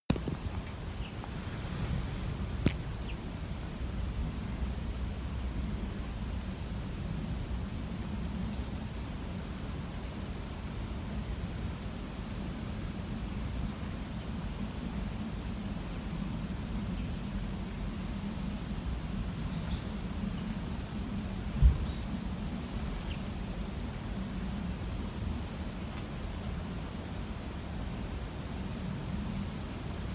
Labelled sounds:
Goldcrest (Regulus regulus)
- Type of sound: alarm call
- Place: Loch of Lowes, Perth and Kinross, Scotland, United Kingdom
- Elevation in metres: 100
- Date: 2019-11-23 10:00